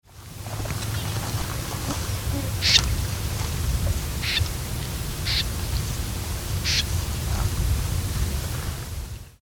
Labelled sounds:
Common Snipe (Gallinago gallinago)
- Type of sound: call, call when flushed
- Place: Denmark Keldsnor, Denmark
- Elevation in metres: 1
- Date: 1986-08-09